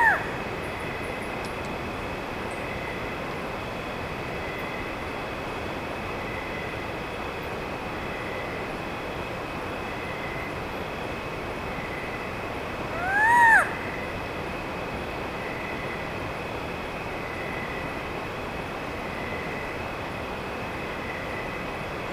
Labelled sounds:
Black-banded Owl (Strix huhula)
- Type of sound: call